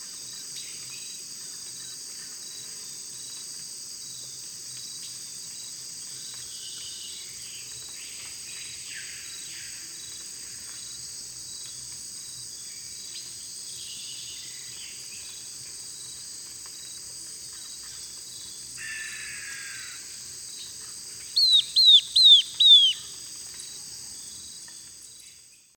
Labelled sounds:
Dusky-capped Woodcreeper (Lepidocolaptes fuscicapillus)
- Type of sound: Song